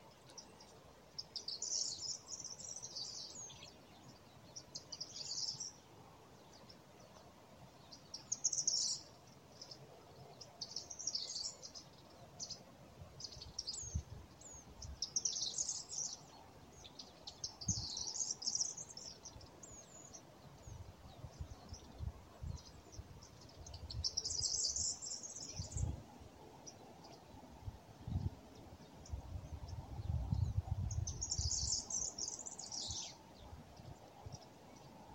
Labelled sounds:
Corn Bunting (Emberiza calandra)
- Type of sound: song
- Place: Divoševci, Općina Velika Kopanica, Brod-Posavina County, Croatia
- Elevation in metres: 80
- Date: 2021-10-03 09:00
- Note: cca 40 birds foraging and resting; some singing a half version of a full song, often heard from groups during autumn months (maybe first year birds learning to sing?)